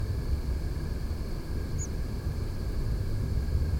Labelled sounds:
Bay-breasted Warbler (Setophaga castanea)
- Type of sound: nocturnal flight call
- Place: Cavan-Monaghan (near Millbrook), Peterborough County, Ontario, Canada
- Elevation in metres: 240
- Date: 2021-08-15 01:00
- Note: Millbrook Nocturnal Flight Call Station